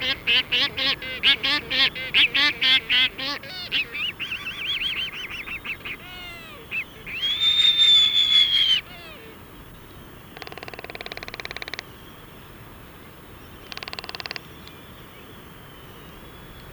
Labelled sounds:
Black-footed Albatross (Phoebastria nigripes)
- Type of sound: call, bill clappering
- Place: Sand Island, Midway Atoll, United States
- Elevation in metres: 0
- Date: 1997-12-26